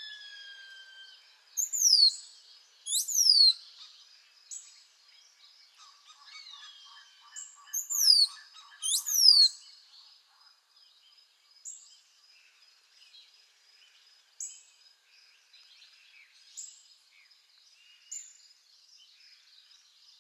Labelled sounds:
Grey Hawk (Buteo plagiatus)
- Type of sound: call